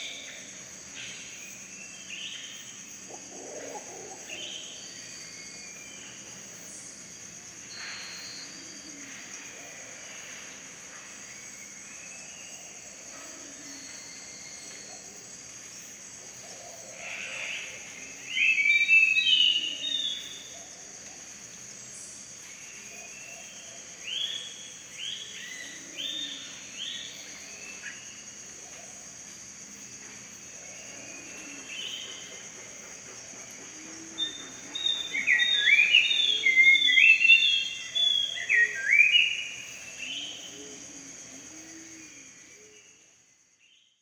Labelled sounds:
Sulawesi Babbler (Pellorneum celebense)
- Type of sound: song